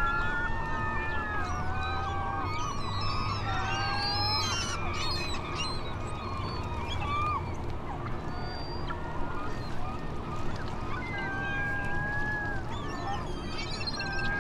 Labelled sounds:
Short-billed Gull (Larus brachyrhynchus)
- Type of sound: call